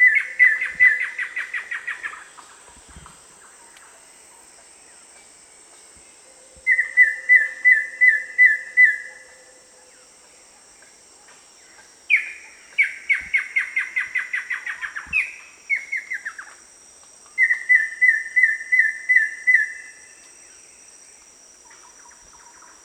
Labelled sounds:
White-lined Antbird (Myrmoborus lophotes)
- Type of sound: song